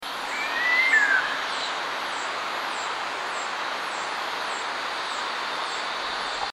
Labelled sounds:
Grey-headed Kite (Leptodon cayanensis)
- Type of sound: call
- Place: Buenaventura NR, El Oro, Ecuador
- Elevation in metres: 500
- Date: 2018-03-24